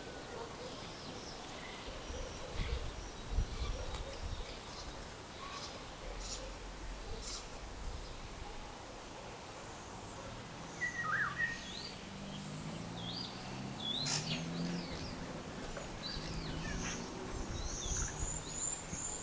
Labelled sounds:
Common Starling (Sturnus vulgaris)